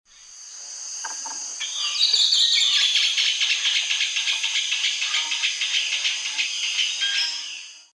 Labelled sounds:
Amazon Kingfisher (Chloroceryle amazona)
- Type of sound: song
- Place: Sucumbíos: 'La Selva Jungle Lodge', n bank Río Napo, Ecuador
- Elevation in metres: 220